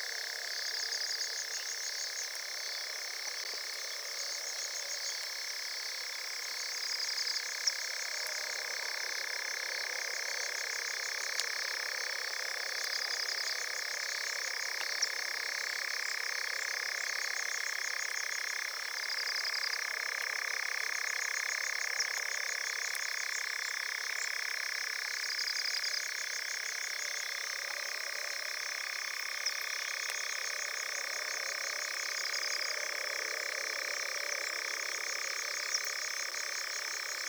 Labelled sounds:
Long-tailed Nightjar (Caprimulgus climacurus)
- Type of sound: song